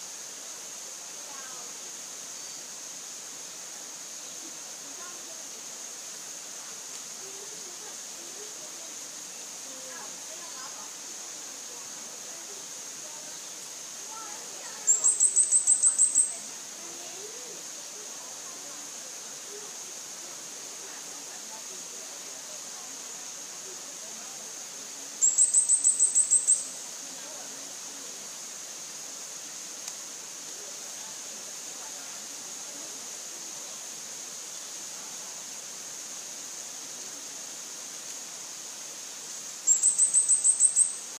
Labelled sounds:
Orange-bellied Flowerpecker (Dicaeum trigonostigma)
- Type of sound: song